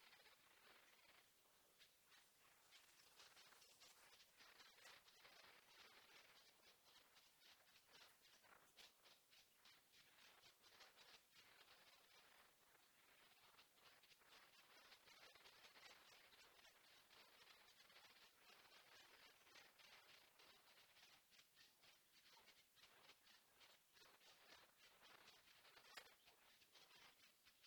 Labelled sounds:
Eurasian Reed Warbler (Acrocephalus scirpaceus)
- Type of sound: song